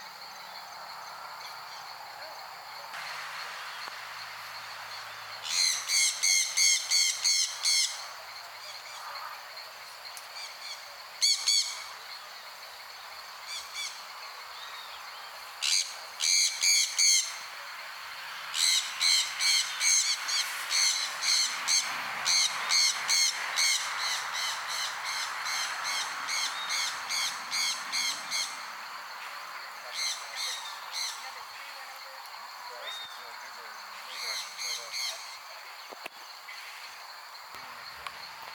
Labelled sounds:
Jandaya Parakeet (Aratinga jandaya)
- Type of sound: call